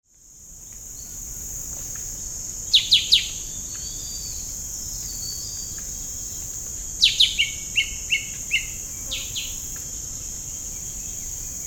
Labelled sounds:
Lesser Green Leafbird (Chloropsis cyanopogon)
- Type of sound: call
- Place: Dempar, East Kalimantan, Indonesia
- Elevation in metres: 25
- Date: 2006-05-29 7:40